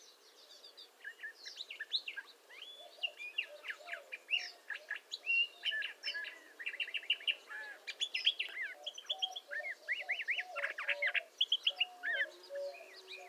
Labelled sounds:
Curve-billed Thrasher (Toxostoma curvirostre)